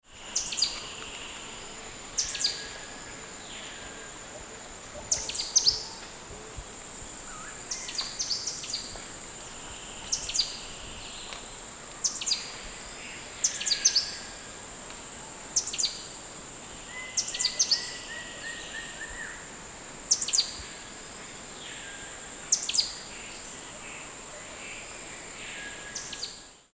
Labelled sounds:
White-lored Euphonia (Euphonia chrysopasta)
- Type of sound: song
- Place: Canopy Walkway, Iwokrama Reserve, Guyana
- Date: 2010-11-16